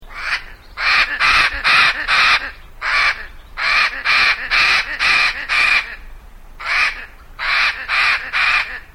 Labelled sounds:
Chestnut-fronted Macaw (Ara severus)
- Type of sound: alarm call
- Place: General location in Beni department, Beni, Bolivia
- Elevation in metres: 125
- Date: 1998-06-18 9:16
- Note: LNS #101733